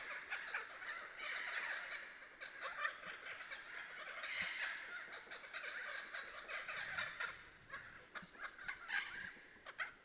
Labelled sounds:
Thick-billed Parrot (Rhynchopsitta pachyrhyncha)
- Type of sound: call